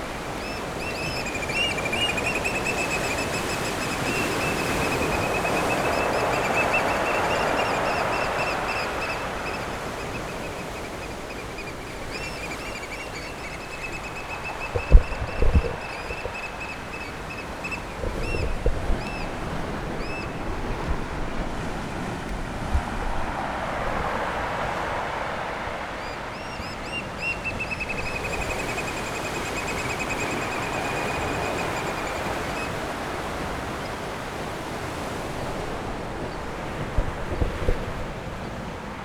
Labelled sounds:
American Oystercatcher (Haematopus palliatus)
- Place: Gonzalo Fernández Park (near La Punta), Callao, Callao, Peru
- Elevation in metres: 0
- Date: 2021-12-24 06:00